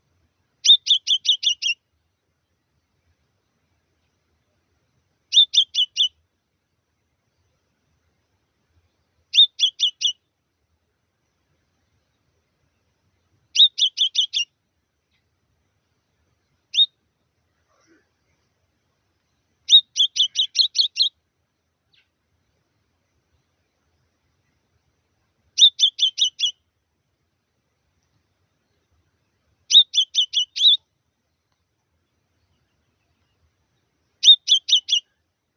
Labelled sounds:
Great Rosefinch (Carpodacus rubicilla)
- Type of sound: call
- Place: Lahaul and Spiti (near Kiber Khas), Mandi Division, Himachal Pradesh, India
- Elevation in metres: 4100
- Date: 2023-06-06 07:00